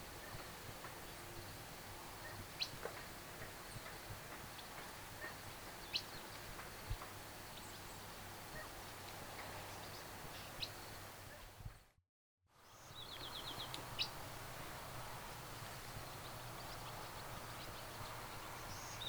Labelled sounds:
Willow Flycatcher (Empidonax traillii)